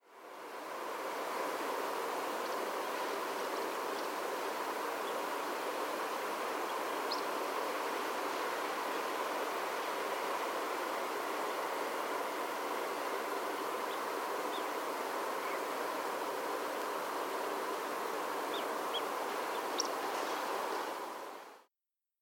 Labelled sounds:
Eurasian Woodcock (Scolopax rusticola)
- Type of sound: nocturnal flight call
- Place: Stockholm, Stockholm Municipality, Stockholms län, Sweden
- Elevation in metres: 40
- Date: 2021-03-30 02:00
- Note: Nocmig recording over Stockholm City